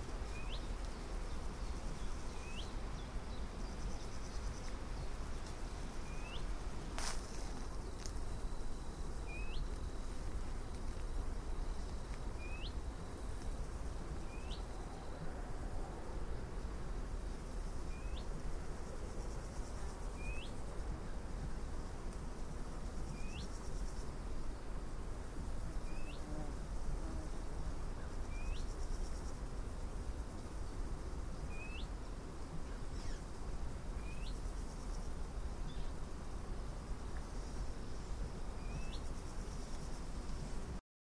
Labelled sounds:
Willow Warbler (Phylloscopus trochilus)
- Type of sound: call